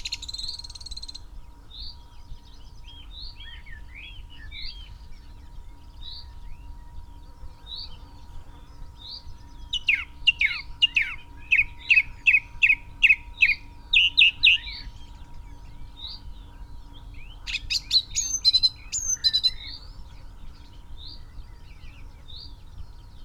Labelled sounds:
Song Thrush (Turdus philomelos)
- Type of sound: song